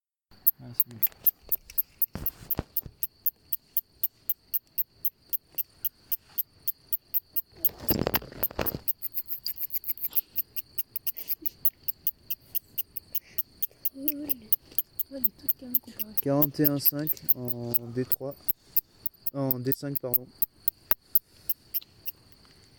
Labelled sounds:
Leisler's Noctule (Nyctalus leisleri)
- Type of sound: distress call
- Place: Arrondissement de Saint-Jean-de-Maurienne (near Montsapey), Savoie, Auvergne-Rhône-Alpes, France
- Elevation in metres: 1300
- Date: 2023-07-09 22:30